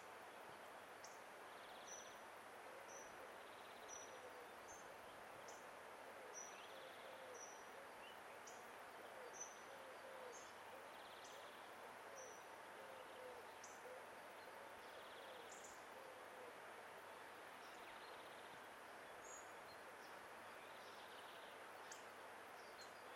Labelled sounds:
Hawfinch (Coccothraustes coccothraustes)
- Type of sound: call